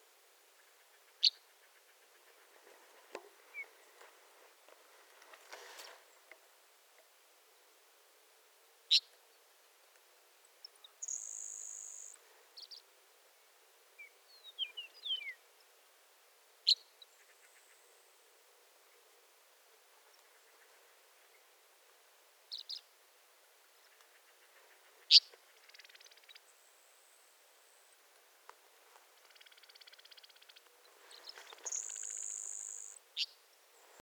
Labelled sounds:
Eastern Meadowlark (Sturnella magna)
- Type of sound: call